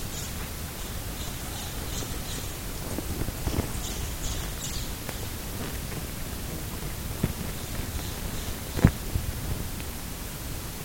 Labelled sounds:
Streak-capped Treehunter (Thripadectes virgaticeps)
- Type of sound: song